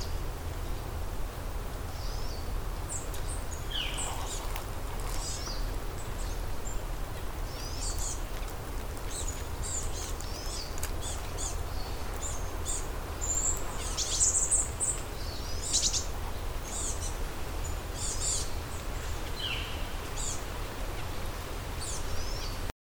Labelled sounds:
Chestnut-backed Chickadee (Poecile rufescens)
- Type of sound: call